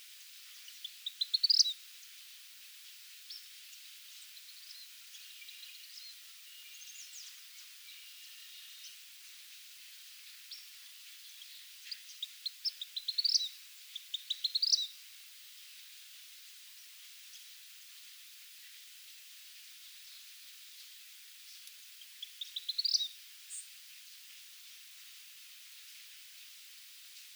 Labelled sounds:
Vermilion Flycatcher (Pyrocephalus obscurus)